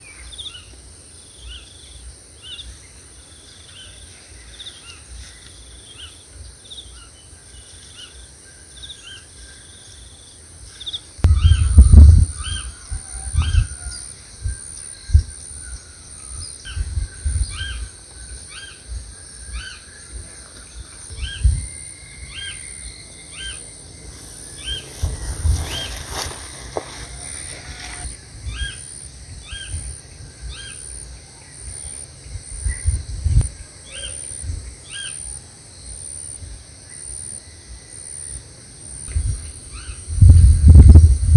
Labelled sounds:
Green-backed Woodpecker (Campethera cailliautii)
- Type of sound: call, song
- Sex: male
- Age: adult
- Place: Amani, Muheza, Tanga Region, Tanzania
- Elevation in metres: 900
- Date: 2021-02-22 05:00